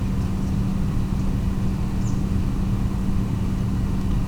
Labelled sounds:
Western Yellow Wagtail (Motacilla flava)
- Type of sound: nocturnal flight call
- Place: Skanörs södra stadspark, Vellinge Municipality, Skåne län, Sweden
- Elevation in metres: 0
- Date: 2020-09-11 01:10